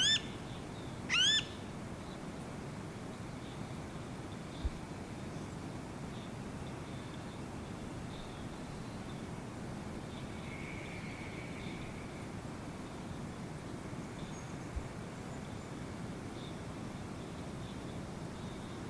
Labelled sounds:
Crimson-mantled Woodpecker (Colaptes rivolii)